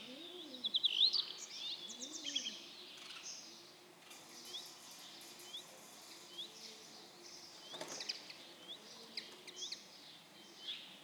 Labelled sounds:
Common Redstart (Phoenicurus phoenicurus)